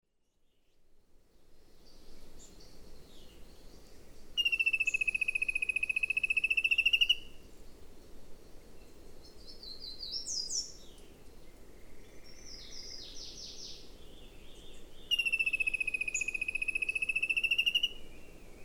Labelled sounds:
Rufous-capped Antthrush (Formicarius colma)
- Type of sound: song
- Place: Zona rural, Pocoes-BA, Bahia, Brazil
- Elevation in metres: 1000
- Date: 2020-08-22 08:59